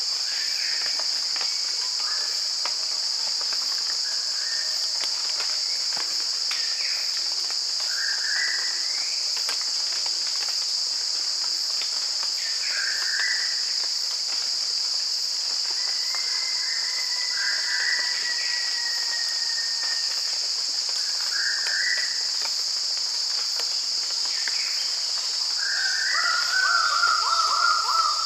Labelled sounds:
Lesser Bird-of-paradise (Paradisaea minor)
- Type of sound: song
- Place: Klasow Valley, Sorong, Papua Barat, Indonesia
- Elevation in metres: 100
- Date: 2016-10-03 07:00
- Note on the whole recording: Several birds at a lek